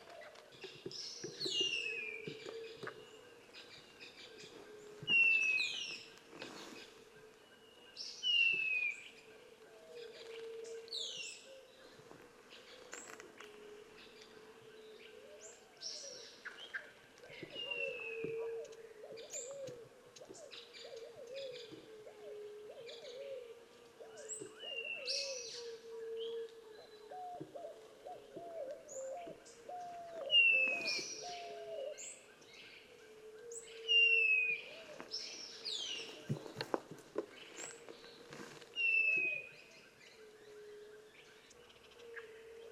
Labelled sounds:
Rufous-backed Thrush (Turdus rufopalliatus)
- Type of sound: call